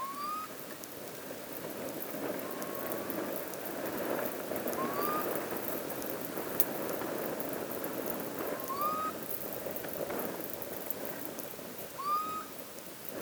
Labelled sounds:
Little Owl (Athene noctua)